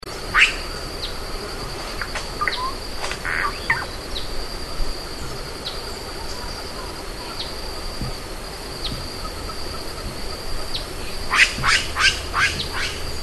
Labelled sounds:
Red-rumped Cacique (Cacicus haemorrhous)
- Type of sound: call
- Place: Itatiaia National Park - Agulhas Negras road, Brazil
- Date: 1998-12-07 07:46